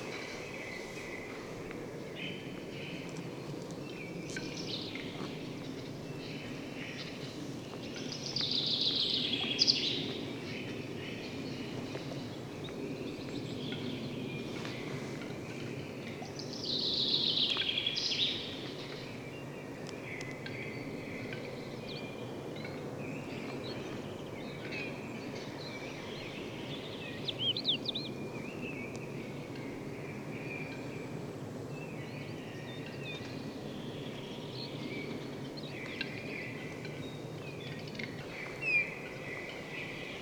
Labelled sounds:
Western Capercaillie (Tetrao urogallus)